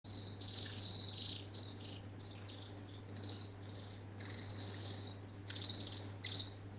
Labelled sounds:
Little Swift (Apus affinis)
- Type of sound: call
- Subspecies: galilejensis
- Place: Hula Valley (near Yesud HaMa'ala), Tzfat, North District, Israel
- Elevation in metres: 130
- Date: 2021-08-20 00:30